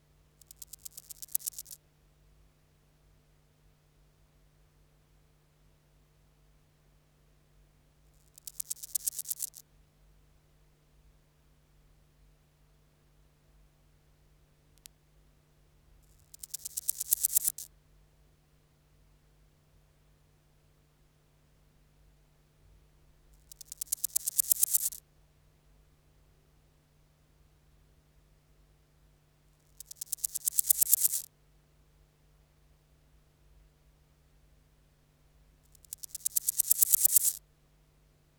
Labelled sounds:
Calabrian Gold Grasshopper (Chrysochraon bey-bienkoi)
- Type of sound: calling song
- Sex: male
- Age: adult
- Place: (Calabria) Lago Ampolino, 18VI2010 loc2, Italy
- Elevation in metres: 1315
- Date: 2010-07-02
- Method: studio recording